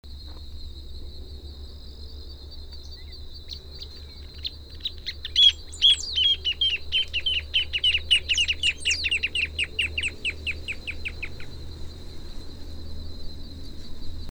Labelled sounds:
Greater Thornbird (Phacellodomus ruber)
- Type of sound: duet, song
- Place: Santo Tome, Corrientes, Argentina
- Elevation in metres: 80
- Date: 2002-11-22 06:08
- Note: open marshy grassland